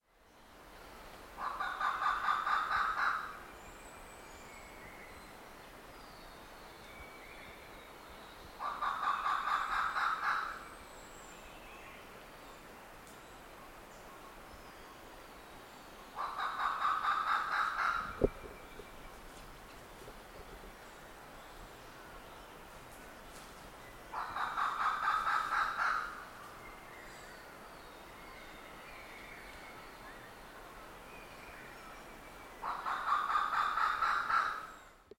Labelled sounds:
Grey Peacock-Pheasant (Polyplectron bicalcaratum)
- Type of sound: call
- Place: Below Bompu Camp Eagles Nest at 1600 m, India
- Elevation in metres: 1600
- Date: 2015-04-03 17:00
- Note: Quite vocal towards dusk from the track between Bompu and Sessni (closer to latter). This bird not seen, but a female nearby on the track next morning was!